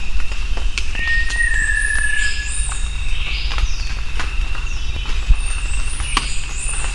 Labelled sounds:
Little Tinamou (Crypturellus soui)
- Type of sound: song
- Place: Bosque de San Antonio, Municipio Cali, Valle del Cauca, Colombia
- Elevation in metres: 2160
- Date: 2008-10-15 06:05